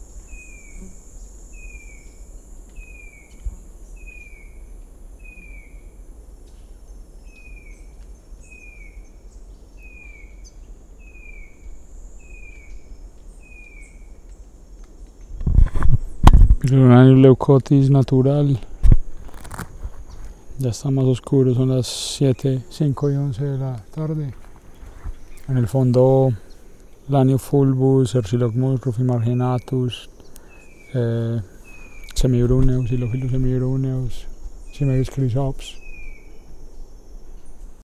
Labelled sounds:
Slaty-capped Shrike-Vireo (Vireolanius leucotis)
- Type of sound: song